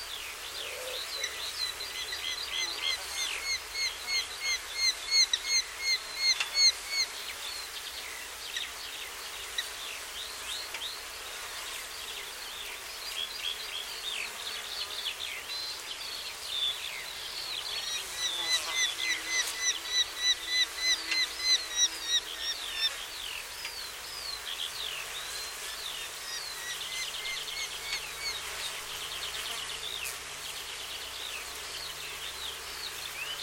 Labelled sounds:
Eurasian Hobby (Falco subbuteo)